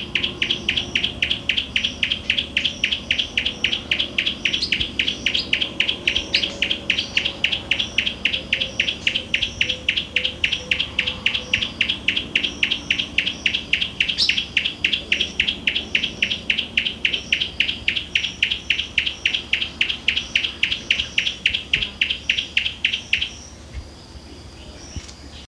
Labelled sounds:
Yellow-breasted Apalis (Apalis flavida)
- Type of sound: call